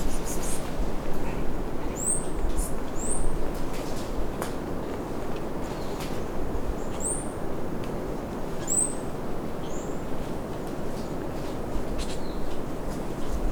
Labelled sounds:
Black-chested Fruiteater (Pipreola lubomirskii)
- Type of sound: call